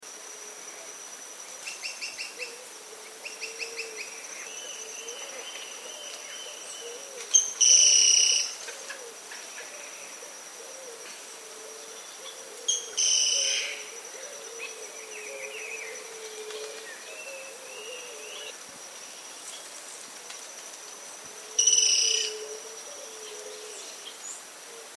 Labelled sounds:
Drab-breasted Bamboo Tyrant (Hemitriccus diops)
- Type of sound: call
- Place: campo mourao, paraná, Brazil
- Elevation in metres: 640
- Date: 2012-10-28 17:32
- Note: Semideciduous seazonal forest